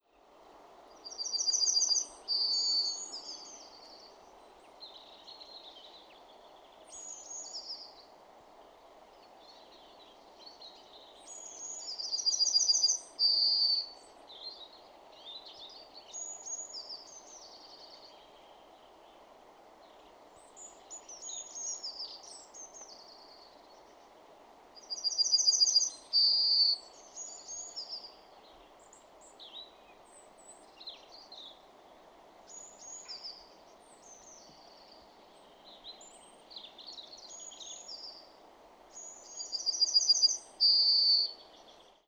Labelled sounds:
Yellowhammer (Emberiza citrinella)
- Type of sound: song
- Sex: male
- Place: Baggböle, Umeå, Västerbottens län, Sweden
- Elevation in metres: 10
- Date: 2019-04-16 08:00